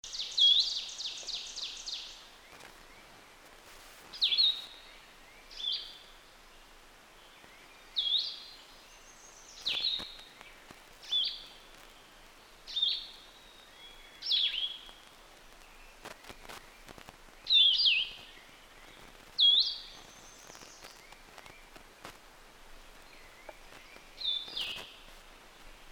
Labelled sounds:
Blue-headed Vireo (Vireo solitarius)
- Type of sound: song
- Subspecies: solitarius
- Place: Bigelow Hollow State Park, Breakneck Pond area, Union, CT, United States
- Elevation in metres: 200
- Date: 2017-05-27 14:30
- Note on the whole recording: Copulating pair plus one more individual, displaying by fluffing the yellow feathers of the flanks. Remained in an area of five square meters, singing, chasing, displaying